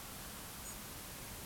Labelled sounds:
European Robin (Erithacus rubecula)
- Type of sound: call, flight call, nocturnal flight call
- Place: Arrondissement de Saumur (near Parnay), Maine-et-Loire, Pays de la Loire, France
- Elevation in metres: 30
- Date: 2023-10-05 03:11
- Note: ID?